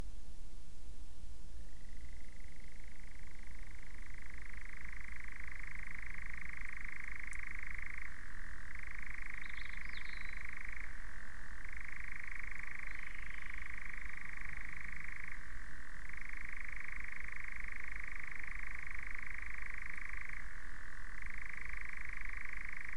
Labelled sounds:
European Nightjar (Caprimulgus europaeus)
- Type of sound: call, song
- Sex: male
- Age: adult
- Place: Bishops Wood, near Chipnall, Shropshire/Staffordshire, England, United Kingdom
- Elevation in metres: 140
- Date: 2020-06-01 03:30
- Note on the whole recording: Song, wing clap and calls (display)